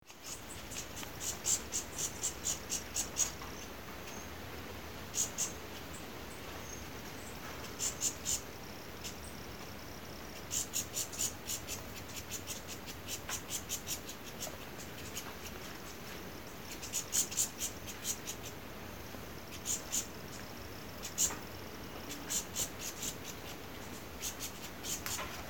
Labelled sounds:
Yellow-headed Warbler (Teretistris fernandinae)
- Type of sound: call
- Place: Los Palacios, Pinar del Río, Cuba
- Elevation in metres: 180
- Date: 2018-10-20 10:05